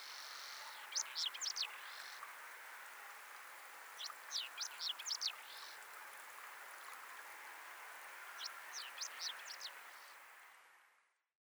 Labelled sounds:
Correndera Pipit (Anthus correndera)
- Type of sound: song